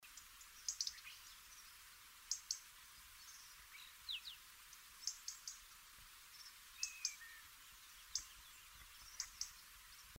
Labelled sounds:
European Robin (Erithacus rubecula)
- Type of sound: call
- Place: Ervedal, Avis, Portalegre, Portugal
- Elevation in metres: 200
- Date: 2015-10-07 08:00